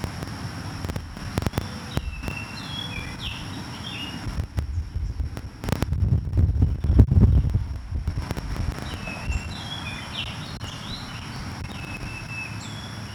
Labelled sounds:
Baltimore Oriole (Icterus galbula)